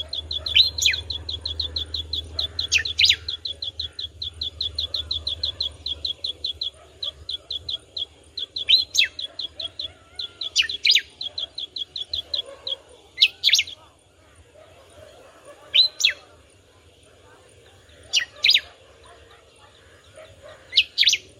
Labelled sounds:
Bristled Grassbird (Schoenicola striatus)